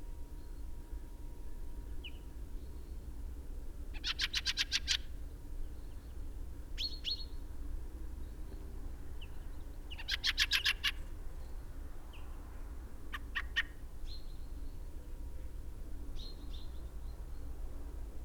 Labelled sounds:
Fieldfare (Turdus pilaris)